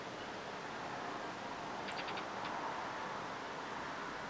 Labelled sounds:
Ring Ouzel (Turdus torquatus)
- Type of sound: nocturnal flight call
- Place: Saint-Rambert-d'Albon, Drôme, Auvergne-Rhône-Alpes, France
- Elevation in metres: 160
- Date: 2020-03-29 04:30